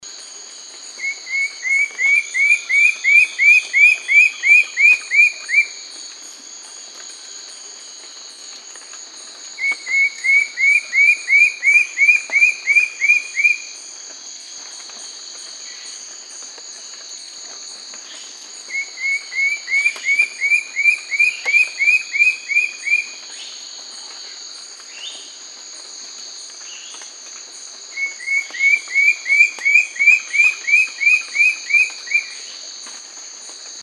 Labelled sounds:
Fulvous Antshrike (Frederickena fulva)
- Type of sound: song
- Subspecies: fulva
- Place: Yasuní Research Station, Parque Nacional Yasuní, Orellana, Ecuador
- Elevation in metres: 280
- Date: 2011-01-12 8:45